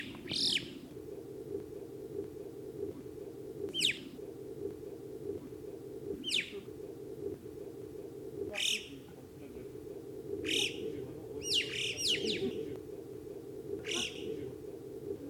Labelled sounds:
Alpine Chough (Pyrrhocorax graculus)
- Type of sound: call
- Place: Arrondissement de Die (near Bouvante), Drôme, Auvergne-Rhône-Alpes, France
- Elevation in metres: 1500
- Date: 2023-06-13 16:50